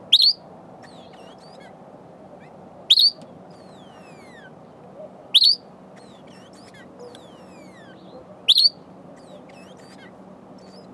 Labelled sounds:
Sombre Greenbul (Andropadus importunus)
- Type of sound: song